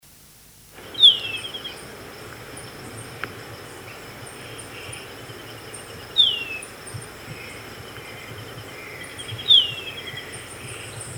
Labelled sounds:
Golden-faced Tyrannulet (Zimmerius chrysops)
- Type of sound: call
- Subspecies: chrysops
- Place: Morona-Santiago: Macas-9 Octubre road, Ecuador
- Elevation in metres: 1620
- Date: 1997-01-27 09:35